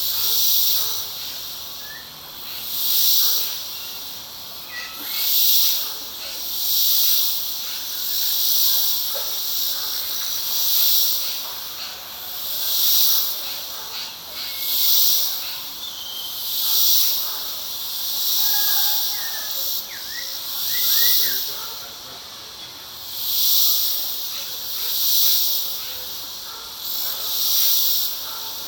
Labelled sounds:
Audubon's Oriole (Icterus graduacauda)
- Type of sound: song